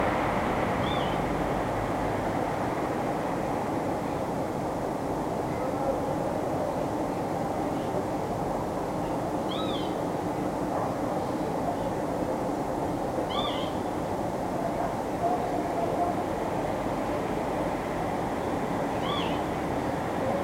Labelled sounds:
Northern Lapwing (Vanellus vanellus)
- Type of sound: call, flight call, nocturnal flight call
- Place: Villeneuve-d'Ascq, Nord, Hauts-de-France, France
- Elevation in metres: 40
- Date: 2018-11-17 22:37